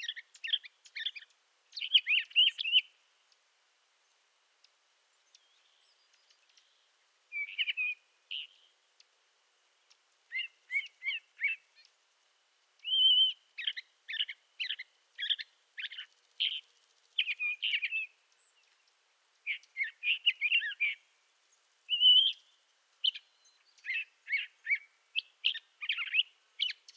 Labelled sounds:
Crissal Thrasher (Toxostoma crissale)
- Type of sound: song